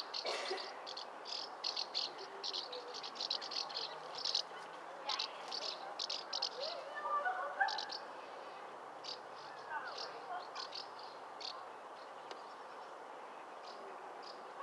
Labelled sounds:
Common House Martin (Delichon urbicum)
- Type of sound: flight call